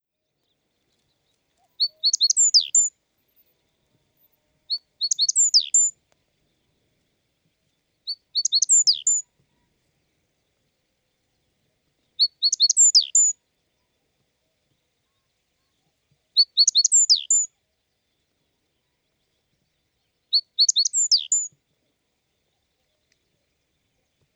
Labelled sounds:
Japanese Reed Bunting (Emberiza yessoensis)
- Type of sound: song
- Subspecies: continentalis
- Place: Muraviovka Park, Russian Federation
- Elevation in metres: 120
- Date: 2016-06-06 07:03